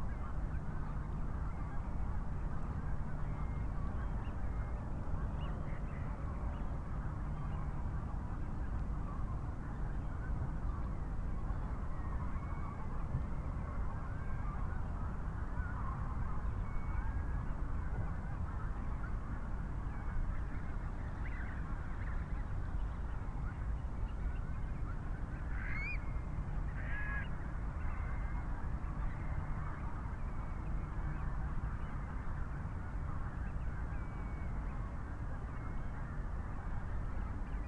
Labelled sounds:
Pink-footed Goose (Anser brachyrhynchus)